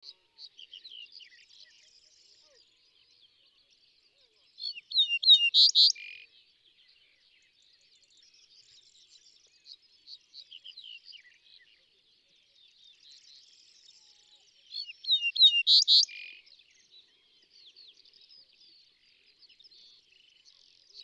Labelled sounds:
Ortolan Bunting (Emberiza hortulana)
- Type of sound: song
- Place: Georgia Kvemo Kartli, Georgia
- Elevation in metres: 750
- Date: 2009-06-03 18:00